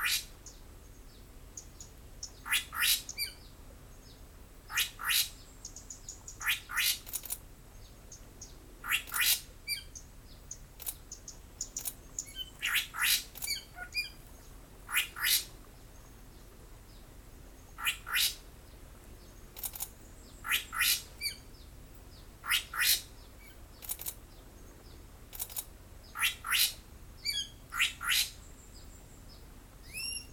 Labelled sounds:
Greater Racket-tailed Drongo (Dicrurus paradiseus)
- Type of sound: call